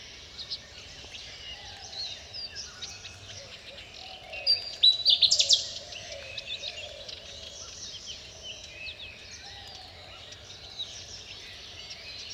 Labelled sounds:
Pale-footed Bush Warbler (Urosphena pallidipes)
- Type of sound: song